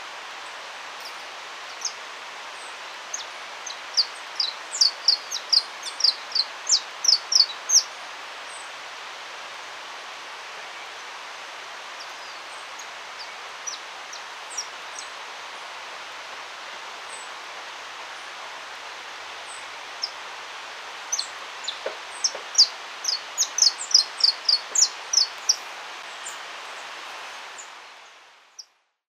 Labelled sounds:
Saffron Finch (Sicalis flaveola)
- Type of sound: song